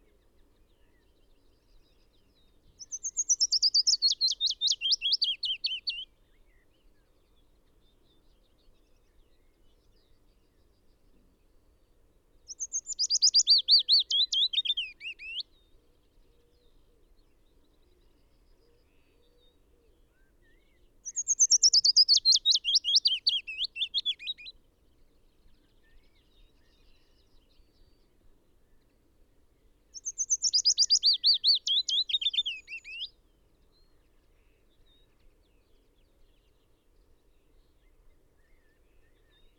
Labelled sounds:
Willow Warbler (Phylloscopus trochilus)
- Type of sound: song